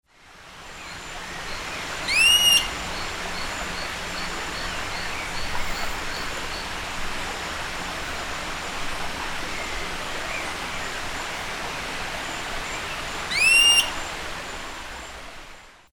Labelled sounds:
Sooty-crowned Flycatcher (Myiarchus phaeocephalus)
- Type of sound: call
- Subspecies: phaeocephalus
- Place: Guayas: Cerro Blanco, Ecuador
- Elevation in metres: 100